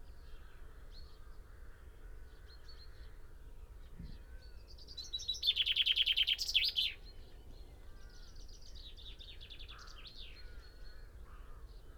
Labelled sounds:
Common Chaffinch (Fringilla coelebs)
- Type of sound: song